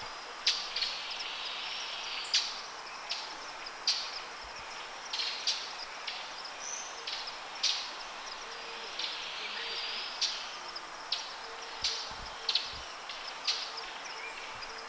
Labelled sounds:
Evergreen Forest Warbler (Bradypterus lopezi)